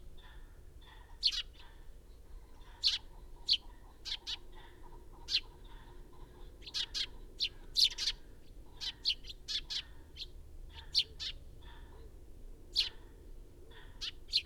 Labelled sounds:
Eurasian Tree Sparrow (Passer montanus)
- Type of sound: call